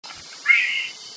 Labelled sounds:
Solitary Cacique (Cacicus solitarius)
- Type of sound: alarm call
- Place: Fundação Bradesco, Formoso do Araguaia, Tocantins, Brazil
- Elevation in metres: 200
- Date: 2018-10-26 13:34